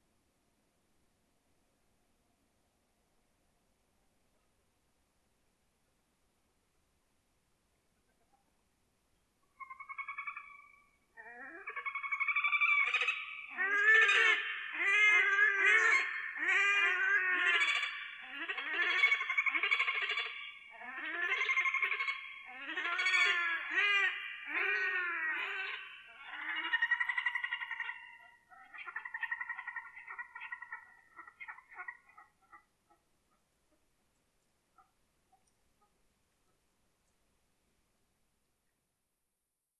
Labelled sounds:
Red-necked Grebe (Podiceps grisegena)